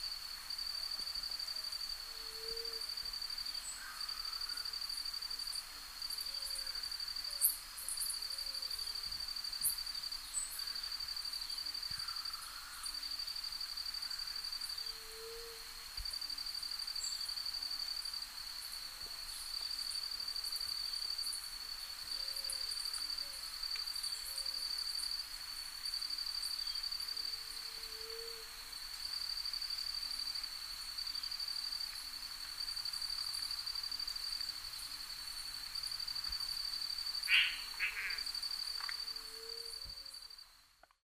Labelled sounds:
Pale-bellied Tyrant-Manakin (Neopelma pallescens)
- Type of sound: song
- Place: Ituiutaba, Minas Gerais, Brazil
- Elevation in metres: 600
- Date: 2015-06-09 19:30